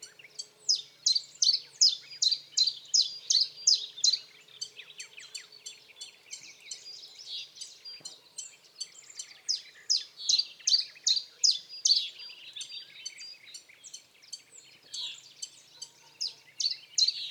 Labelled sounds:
Common Chiffchaff (Phylloscopus collybita)
- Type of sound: song